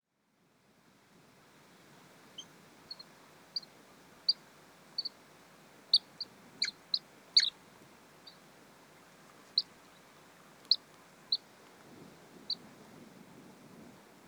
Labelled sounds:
Kentish Plover (Charadrius alexandrinus)
- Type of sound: call, flight call
- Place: Jiuduansha Wetland National Nature Reserve, Shanghai, China
- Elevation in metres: 0
- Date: 2023-09-08 13:46